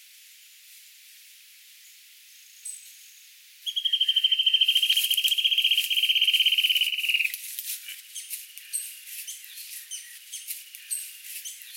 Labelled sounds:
White-browed Antbird (Myrmoborus leucophrys)
- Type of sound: song
- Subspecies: angustirostris
- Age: adult
- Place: Upper Takutu-Upper Essequibo, Guyana
- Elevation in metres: 90
- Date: 2020-01-27 11:10
- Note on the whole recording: Calls from single individual near intersection of main trail west of lodge and Capuchinbird trail. Songs are initially about 10-15 apart. Individual flew to another bush nearby and songs are shorter and 20-30 seconds apart